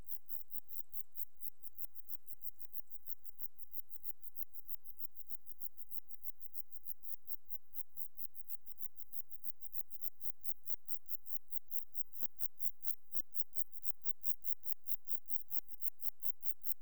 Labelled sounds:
Basque Bush-cricket (Zeuneriana abbreviata)
- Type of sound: calling song